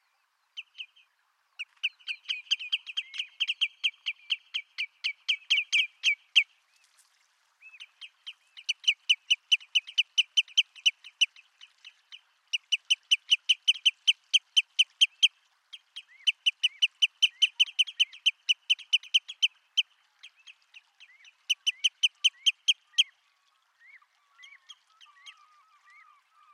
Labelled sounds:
Common Redshank (Tringa totanus)
- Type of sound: alarm call
- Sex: female, male
- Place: Gamvik, Gamvik, Finnmark, Norway
- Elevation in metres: 30
- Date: 2006-07-08 16:00